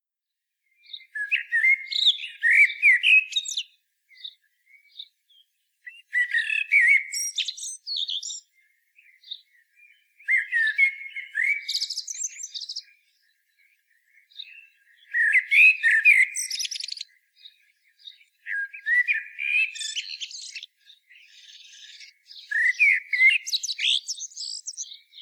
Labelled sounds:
Common Blackbird (Turdus merula)
- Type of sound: song
- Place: Neuve-Église, Bas-Rhin, Grand Est, France
- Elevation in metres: 320
- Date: 2016-05-04 18:45